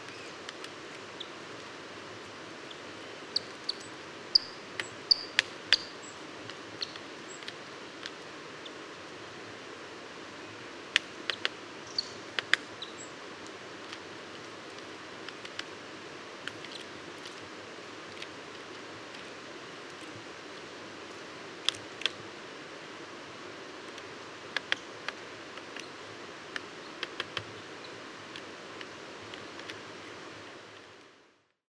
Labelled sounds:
White-throated Treerunner (Pygarrhichas albogularis)
- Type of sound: call